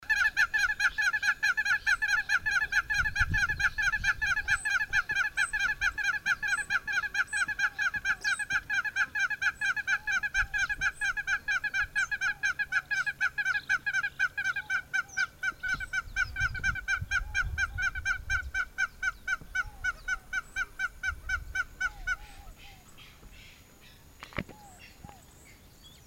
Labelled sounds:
Double-striped Thick-knee (Burhinus bistriatus)
- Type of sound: duet, song
- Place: Camino hacia La Berbería, Choluteca, Honduras
- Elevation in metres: 0
- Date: 2015-12-12 14:00